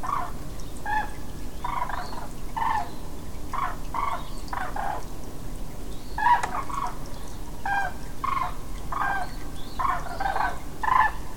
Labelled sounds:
Common Crane (Grus grus)